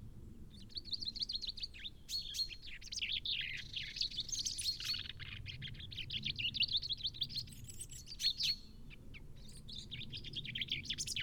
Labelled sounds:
Common Chaffinch (Fringilla coelebs)